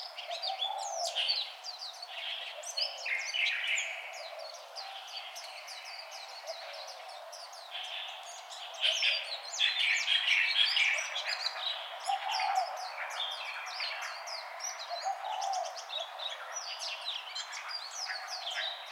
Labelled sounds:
Swinhoe's White-eye (Zosterops simplex)
- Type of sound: dawn song